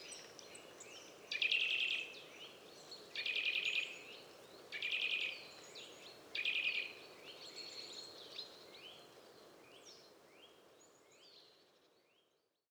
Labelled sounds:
Eurasian Nuthatch (Sitta europaea)
- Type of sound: call